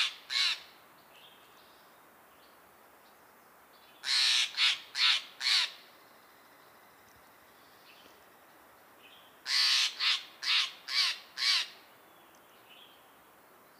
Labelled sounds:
Steller's Jay (Cyanocitta stelleri)
- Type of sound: call